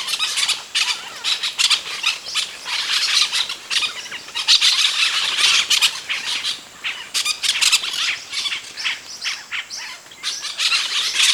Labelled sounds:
Brown-throated Parakeet (Eupsittula pertinax)
- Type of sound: song